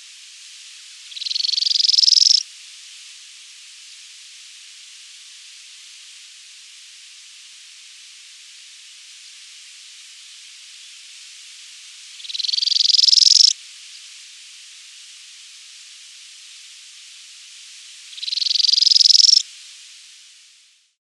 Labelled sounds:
Austral Canastero (Asthenes anthoides)
- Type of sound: song